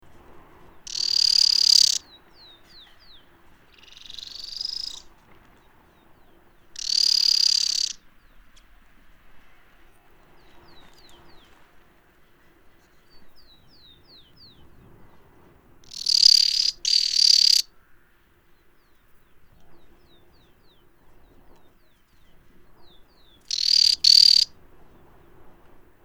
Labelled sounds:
Band-tailed Earthcreeper (Ochetorhynchus phoenicurus)
- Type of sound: song
- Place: Posesion Road near Monte Aymond, XII Region, Chile
- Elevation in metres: 45
- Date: 2011-10-26 12:10